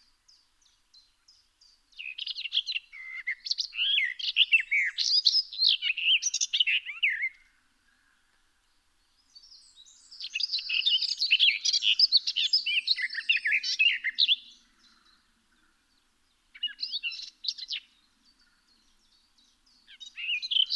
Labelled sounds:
Garden Warbler (Sylvia borin)
- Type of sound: song